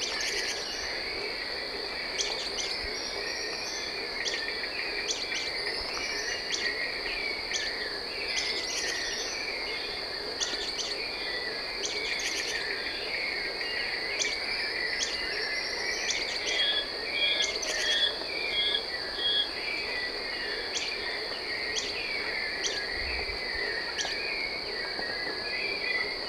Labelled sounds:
Coopmans's Elaenia (Elaenia brachyptera)